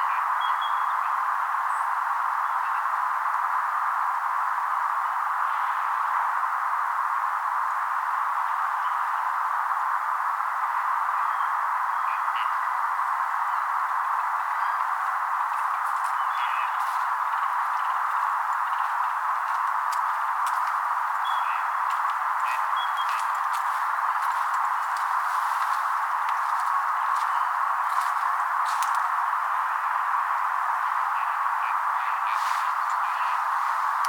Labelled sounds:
Gadwall (Mareca strepera)